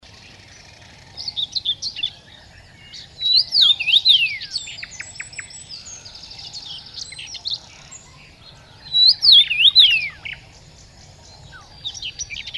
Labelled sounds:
Common Rosefinch (Carpodacus erythrinus)
- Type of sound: call
- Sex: male
- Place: Stevns fyr, Stevns, Denmark
- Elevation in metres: 41
- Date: 2009-05-24 04:35